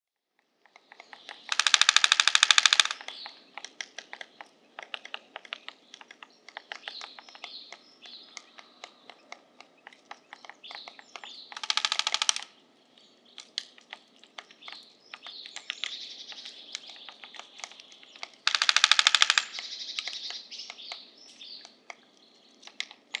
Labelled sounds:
Eurasian Three-toed Woodpecker (Picoides tridactylus)
- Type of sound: drumming, pecking
- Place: Degersjön, Umeå Municipality, Västerbottens län, Sweden
- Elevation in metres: 50
- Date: 2022-03-23 07:00